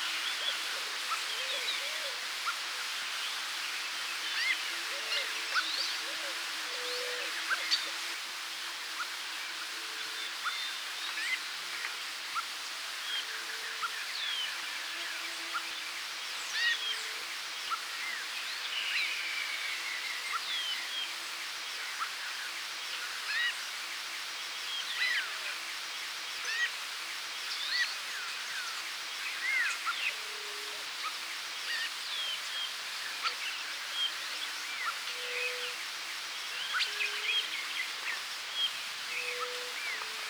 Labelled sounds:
Creamy-bellied Thrush (Turdus amaurochalinus)
- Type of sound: call
- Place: Rio Araguaia, Parque Estadual do Cantão, Pium, Tocantins, Brazil
- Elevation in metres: 170
- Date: 1999-09-25 6:42
- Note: DCB 285-6u